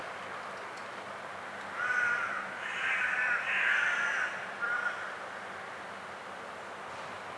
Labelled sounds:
Hooded Crow (Corvus cornix)
- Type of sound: call
- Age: adult
- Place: Berlin-Kreuzberg, Germany
- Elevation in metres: 40
- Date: 2023-09-15 08:24
- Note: A Hooded crow (Corvus cornix) moans, while another one caws. Urban enviroment with maple, poplar, basswood and plane trees, and also some bushes and lawns. Zoom H4n Pro; Gain: 14 dB; NR: -9 dB; SNR-Quality: C (25 dB ISO / ITU). Weather: 19° C, light wind w, overcast